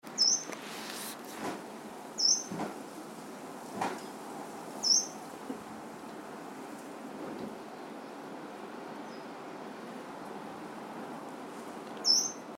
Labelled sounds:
Malachite Sunbird (Nectarinia famosa)
- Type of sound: call
- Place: Cape Town, Cape Town, Western Cape, South Africa
- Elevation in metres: 40
- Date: 2019-11-18 10:30